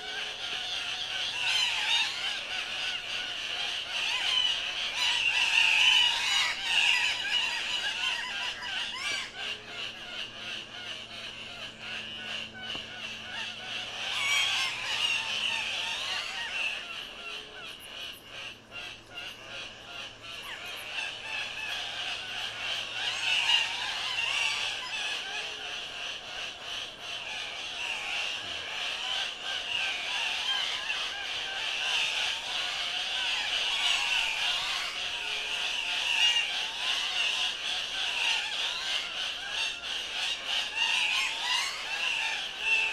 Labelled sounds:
Andean Cock-of-the-rock (Rupicola peruvianus)
- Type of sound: song